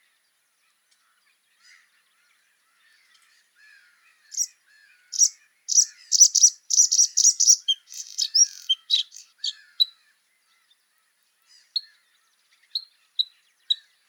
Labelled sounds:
Bluethroat (Luscinia svecica)
- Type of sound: song
- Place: Bernissart, Hainaut, Wallonie, Belgium
- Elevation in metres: 20
- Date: 2020-03-18 09:30